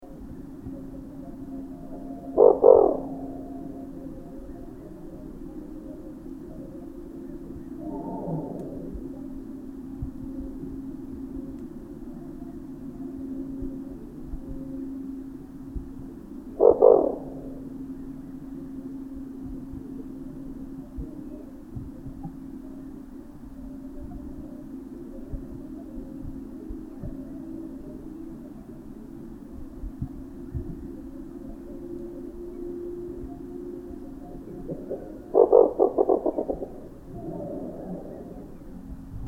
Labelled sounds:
Rusty-barred Owl (Strix hylophila)
- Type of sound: call, song
- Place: Monte Alegre, Telêmaco Borba, Paraná, Brazil
- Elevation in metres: 850
- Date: 2011-07-31 07:00
- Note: FNJV 29928 - Casa da Floresta